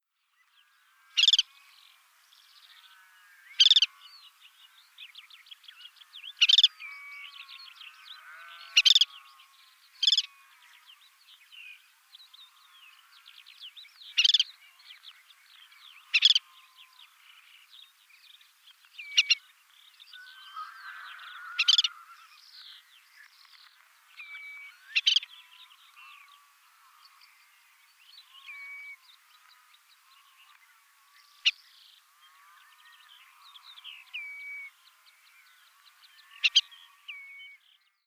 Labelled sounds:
Collared Pratincole (Glareola pratincola)
- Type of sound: alarm call
- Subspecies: pratincola
- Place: Bilikol lake, Zhambyl province, Kazakhstan
- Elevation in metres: 440
- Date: 2012-04-27 07:00
- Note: near colony